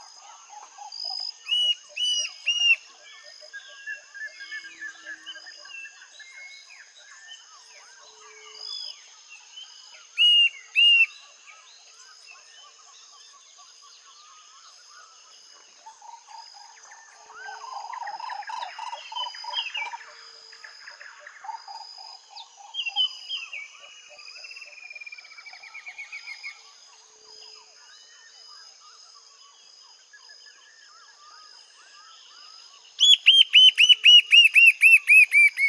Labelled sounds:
Narrow-billed Woodcreeper (Lepidocolaptes angustirostris)